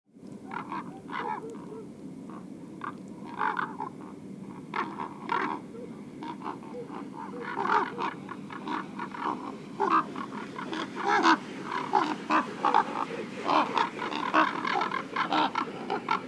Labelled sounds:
Northern Raven (Corvus corax)
- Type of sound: flight call, song
- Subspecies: corax
- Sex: female, male
- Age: adult, juvenile
- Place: Gmina Somianka (near Somianka-Parcele), Powiat wyszkowski, Mazowieckie, Poland
- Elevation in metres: 100
- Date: 2021-01-24 11:00
- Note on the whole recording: Flying over flock of birds with formatting pairs among them. In the background noise of cooler machine for milk in the village near by